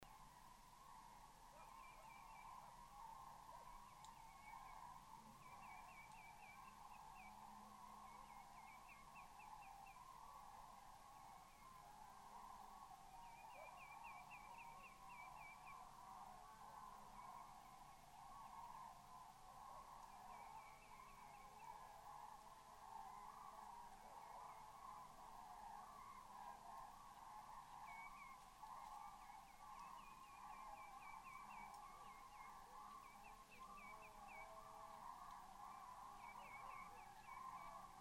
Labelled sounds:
Common Greenshank (Tringa nebularia)
- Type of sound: call
- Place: Akcja Siemianowka Bird Ringing Station (near Siemianowka), Podlaskie Voivodeship, Poland
- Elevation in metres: 150
- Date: 2020-10-29 17:00